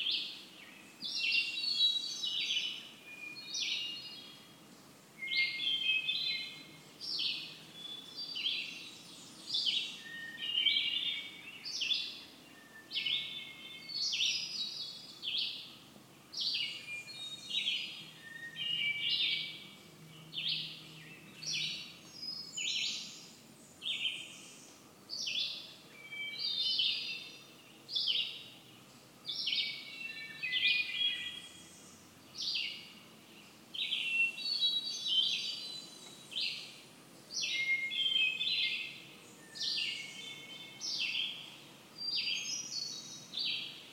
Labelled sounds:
Hermit Thrush (Catharus guttatus)
- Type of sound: song